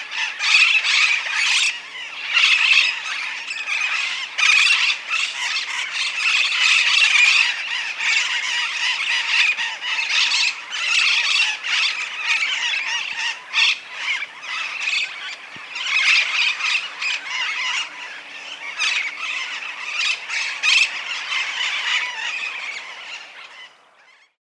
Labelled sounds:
Slender-billed Parakeet (Enicognathus leptorhynchus)
- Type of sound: song